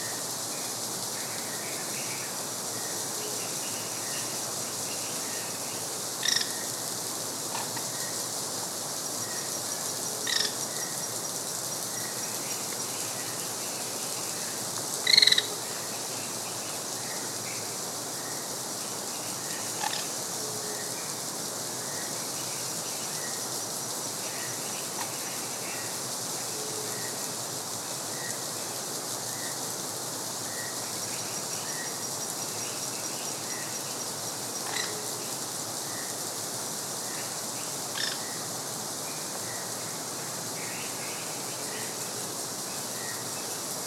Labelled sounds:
Eye-ringed Tody-Tyrant (Hemitriccus orbitatus)
- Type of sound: song